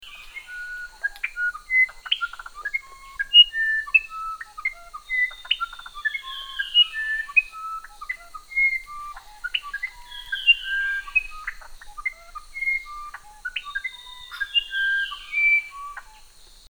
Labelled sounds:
Musician Wren (Cyphorhinus arada)
- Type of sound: song
- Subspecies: modulator
- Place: Explorer's Inn, Tambopata, Peru
- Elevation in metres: 150
- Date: 2011-04-10 14:50